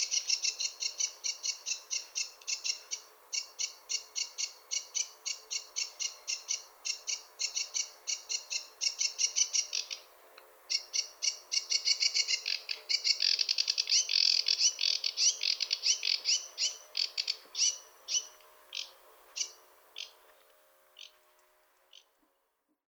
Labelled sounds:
Sedge Warbler (Acrocephalus schoenobaenus)
- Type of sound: song